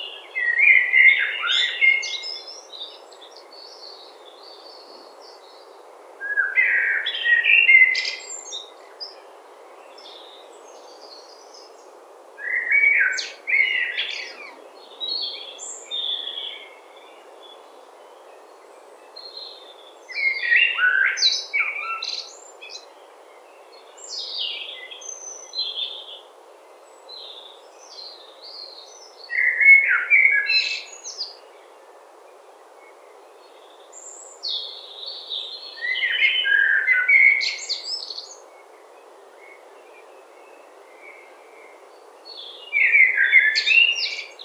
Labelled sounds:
Common Blackbird (Turdus merula)
- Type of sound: song